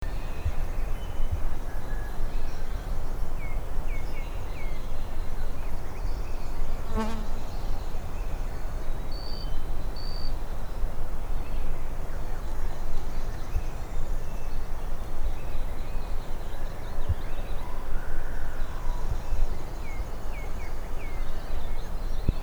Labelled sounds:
White-winged Becard (Pachyramphus polychopterus)
- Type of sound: song
- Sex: female
- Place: Distrito Metropolitano de Quito, Pichincha, Parroquia Nanegalito, Nueva Granada, Hacienda Los Yumbos, Ecuador
- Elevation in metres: 1600
- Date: 2020-07-10 06:04